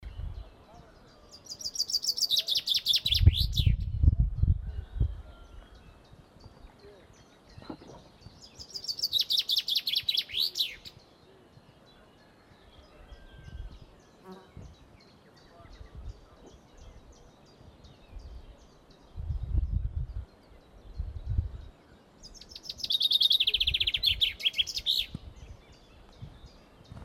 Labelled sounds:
Common Chaffinch (Fringilla coelebs)
- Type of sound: song
- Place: Tershakiv, Horodots'kyi district, Lviv Oblast, Ukraine
- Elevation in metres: 260
- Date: 2017-06-11 12:00